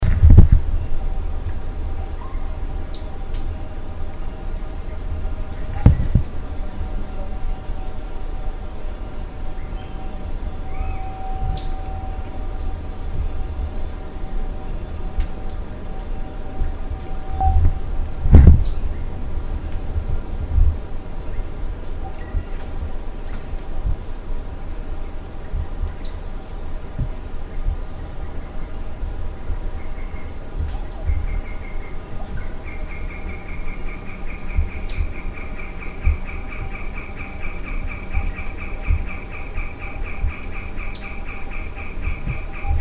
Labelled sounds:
Flavescent Flycatcher (Myiophobus flavicans)
- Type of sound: song
- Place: Municipio El Calvario (Meta), Colombia
- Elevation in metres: 2100
- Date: 2012-03-03 07:20